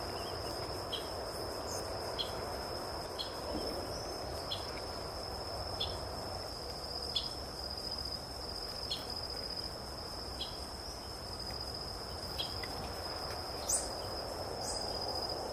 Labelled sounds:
White-lined Tanager (Tachyphonus rufus)
- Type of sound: call
- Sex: female
- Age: adult
- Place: Trilha do tamanduá - Parque Estadual Altamiro de Moura Pacheco, Goianápolis - Goiás, Brazil
- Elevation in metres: 800
- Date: 2024-01-04 7:39
- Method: in the hand